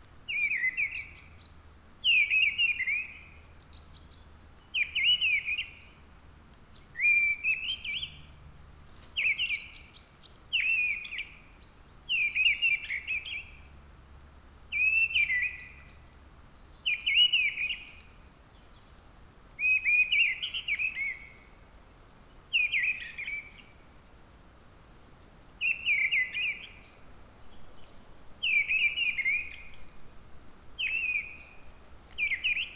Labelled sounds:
Mistle Thrush (Turdus viscivorus)
- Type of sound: song